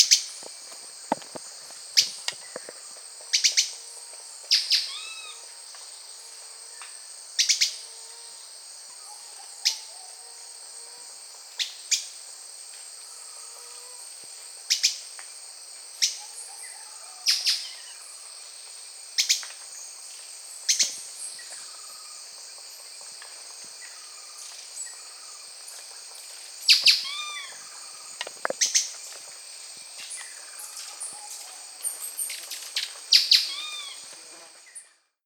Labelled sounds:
Rufous-rumped Foliage-gleaner (Philydor erythrocercum)
- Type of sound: call
- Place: Reserva Natural Palmarí, Rio Javarí, AM, Brazil
- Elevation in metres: 80
- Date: 2018-08-25 10:00